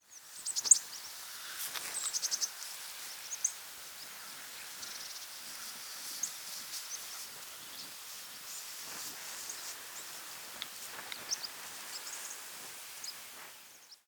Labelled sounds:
Little Bunting (Emberiza pusilla)
- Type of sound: flight call
- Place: Castricum, Castricum, North Holland, Netherlands
- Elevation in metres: 0
- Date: 2020-09-26 10:00